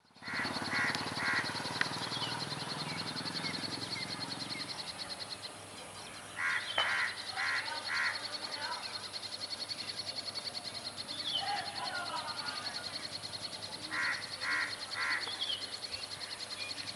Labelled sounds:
Ashy Prinia (Prinia socialis)
- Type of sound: call
- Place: Durgapur Barrage Birding Hotspot, Durgapur, West Bengal, India
- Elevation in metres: 60
- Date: 2016-06-03 9:00
- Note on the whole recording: Uncommon type of call An adult and an immature